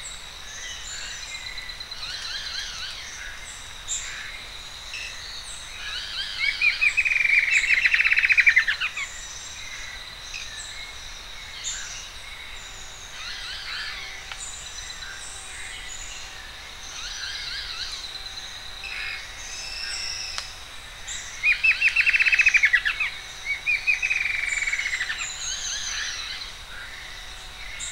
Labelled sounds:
Rufous-margined Antwren (Herpsilochmus rufimarginatus)
- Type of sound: song